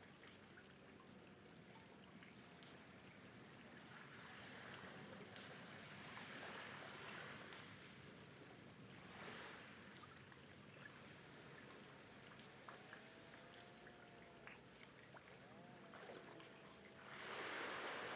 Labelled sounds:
Black Guillemot (Cepphus grylle)